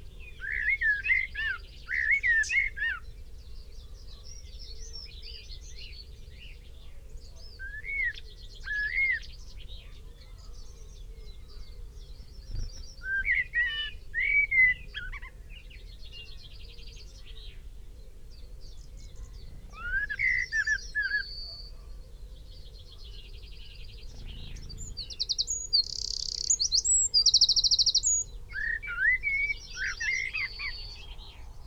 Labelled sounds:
Common Blackbird (Turdus merula)
- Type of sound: song